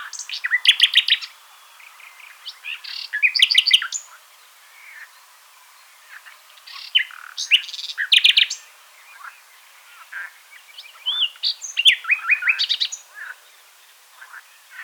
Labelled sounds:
Common Nightingale (Luscinia megarhynchos)
- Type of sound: song